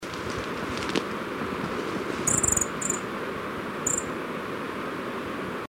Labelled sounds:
Sapphire-vented Puffleg (Eriocnemis luciani)
- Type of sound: flight call
- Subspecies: luciani
- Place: Pichincha: Yanacocha, Volcán Pichincha, Ecuador
- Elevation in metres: 3500
- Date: 1991-03-29